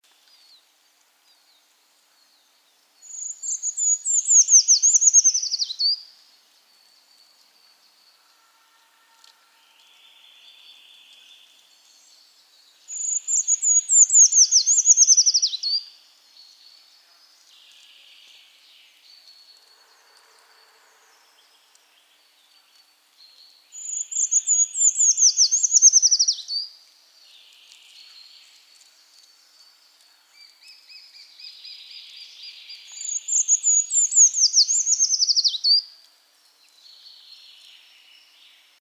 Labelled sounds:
Eurasian Treecreeper (Certhia familiaris)
- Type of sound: song
- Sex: male
- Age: adult
- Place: Berlin, Spandau Forest, Germany
- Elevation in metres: 30
- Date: 2022-03-15 11:14